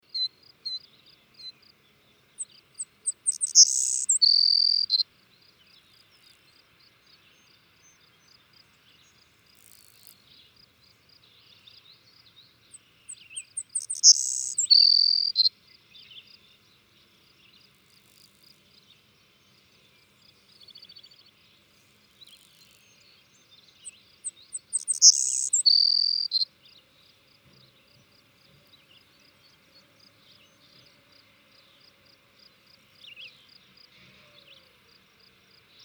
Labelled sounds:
Savannah Sparrow (Passerculus sandwichensis)
- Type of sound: song
- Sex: male
- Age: adult
- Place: Woodmont Orchard Hollis, Hillsborough County, New Hampshire, United States
- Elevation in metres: 120
- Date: 2020-06-12 09:30